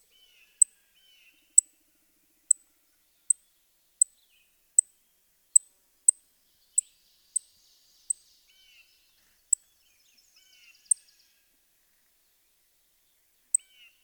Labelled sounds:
Cape May Warbler (Setophaga tigrina)
- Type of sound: call